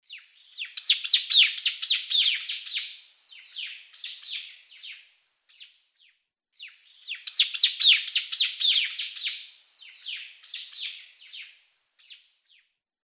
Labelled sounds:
White-capped Tanager (Sericossypha albocristata)
- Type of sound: flight call
- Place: Napo: 'Cabañas San Isidro', 1-2 km SW Cosanga, Ecuador
- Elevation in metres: 2050